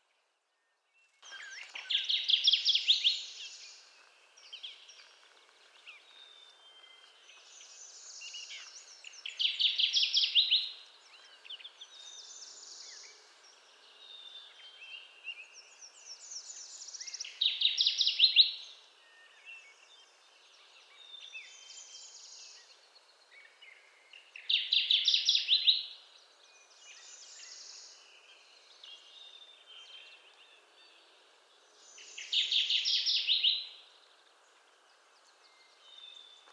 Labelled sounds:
Kirtland's Warbler (Setophaga kirtlandii)
- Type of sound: song